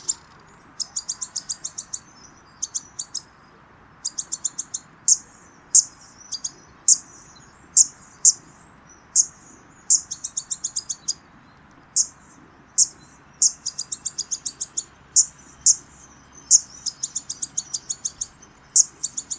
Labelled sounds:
Zitting Cisticola (Cisticola juncidis)
- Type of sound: call, flight call
- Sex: female, male
- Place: Rua do Castro Máximo, São Vicente, Braga, Portugal
- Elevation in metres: 180
- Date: 2024-02-06 09:34